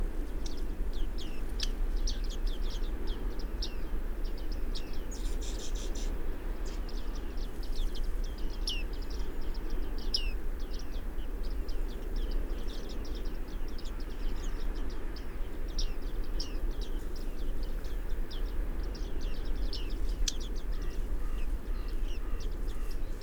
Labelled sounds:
Bearded Reedling (Panurus biarmicus)
- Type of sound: call
- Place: Suffolk Coastal District, Suffolk, England, United Kingdom
- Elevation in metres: 0
- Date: 2012-09-09 08:06